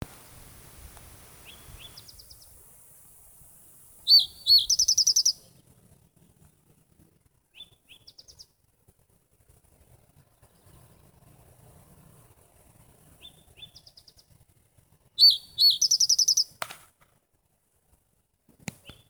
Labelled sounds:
Spotted Towhee (Pipilo maculatus)
- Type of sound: song
- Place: Nature Conservancy Santa Fe Canyon Preserve, United States
- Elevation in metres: 2200
- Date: 2017-03-11 08:05